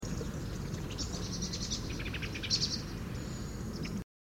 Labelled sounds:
Common Blackbird (Turdus merula)
- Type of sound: alarm call
- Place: Versailleux, Ain, Auvergne-Rhône-Alpes, France
- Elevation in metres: 280
- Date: 2018-11-03 17:00